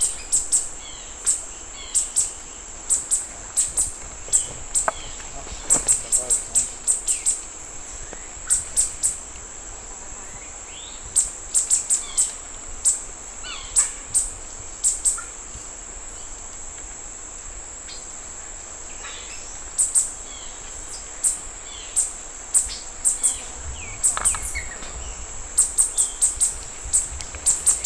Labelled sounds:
Purple Honeycreeper (Cyanerpes caeruleus)
- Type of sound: call
- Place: Caracaraí, Roraima, Brazil
- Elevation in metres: 100
- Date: 2016-01-22 08:00